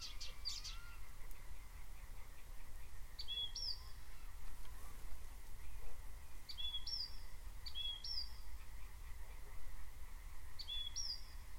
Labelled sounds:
Blyth's Reed Warbler (Acrocephalus dumetorum)
- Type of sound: song